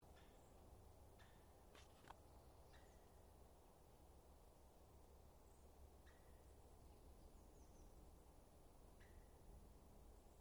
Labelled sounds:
White-backed Woodpecker (Dendrocopos leucotos)
- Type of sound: alarm call, drumming
- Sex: female, male
- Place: Augustów (near Rzepiski), augustowski, podlaskie, Poland
- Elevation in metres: 130
- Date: 2016-03-24 08:30